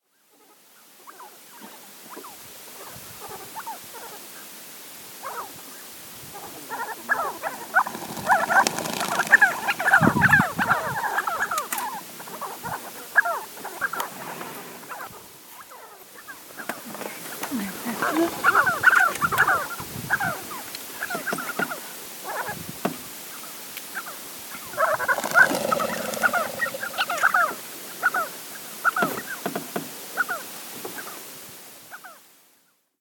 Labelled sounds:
Spotted Sandgrouse (Pterocles senegallus)
- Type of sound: flight call
- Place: Erg Chebbi, Morocco
- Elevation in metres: 750
- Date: 2019-10-11 10:30